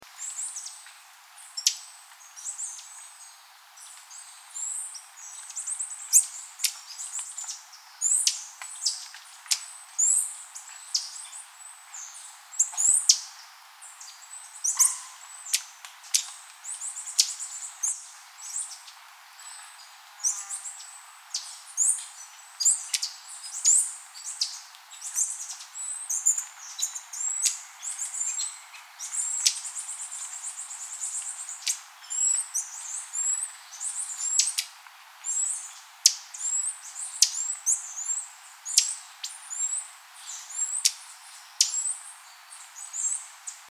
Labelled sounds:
Paradise Tanager (Tangara chilensis)
- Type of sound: call
- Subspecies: caelicolor
- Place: La Escalera, Sierra de Lema, Bolívar, Venezuela
- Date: 2007-01-01 10:25
- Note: calls from a flock of about 7 birds